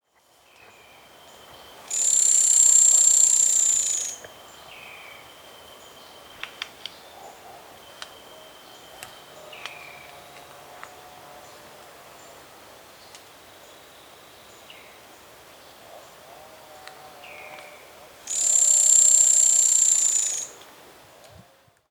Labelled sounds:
Ochre-collared Piculet (Picumnus temminckii)
- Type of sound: drumming, song
- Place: Garuhapé, Libertador General San Martín, Misiones, Argentina
- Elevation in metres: 200
- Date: 2021-07-21 10:30